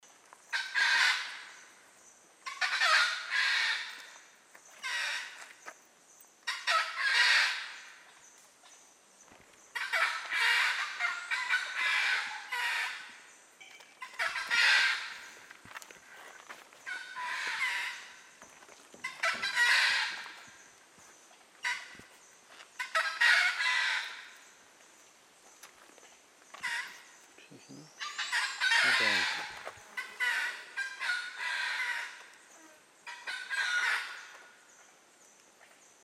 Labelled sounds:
Red-throated Caracara (Ibycter americanus)
- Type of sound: call
- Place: Boven Suriname, Sipaliwini, Suriname
- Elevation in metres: 120
- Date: 2017-11-22 13:03